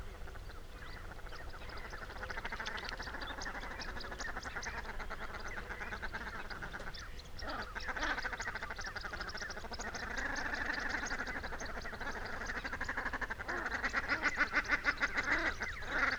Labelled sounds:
Common Shelduck (Tadorna tadorna)
- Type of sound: call
- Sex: female, male
- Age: adult
- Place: La Mancha (near Miguel Esteban), Toledo, Castile-La Mancha, Spain
- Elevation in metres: 650
- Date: 2023-03-12 19:00